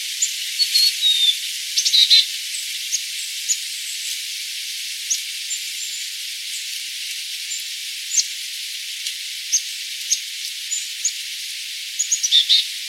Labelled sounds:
Black-capped Chickadee (Poecile atricapillus)
- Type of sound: call, song
- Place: Overland Park Arboretum & Botanical Gardens, Johnson County, Kansas, United States
- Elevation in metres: 300
- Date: 2015-12-12 13:00